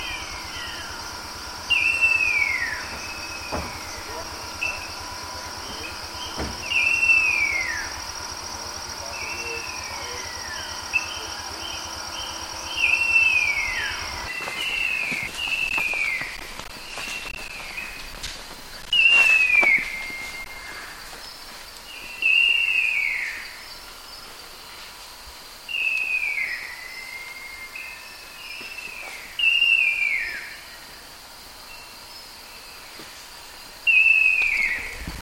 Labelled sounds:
Great Eared Nightjar (Lyncornis macrotis)
- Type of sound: song
- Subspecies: macropterus
- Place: Tambun, West Dumoga, North Sulawesi, Indonesia
- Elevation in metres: 160
- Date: 2014-09-15 05:30